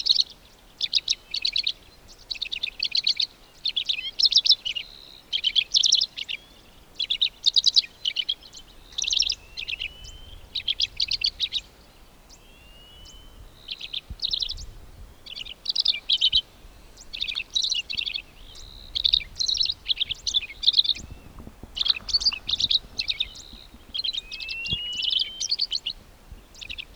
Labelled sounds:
Melodious Lark (Mirafra cheniana)